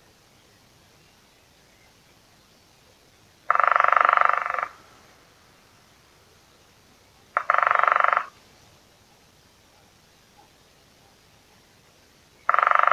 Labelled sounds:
Lesser Spotted Woodpecker (Dryobates minor)
- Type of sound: drumming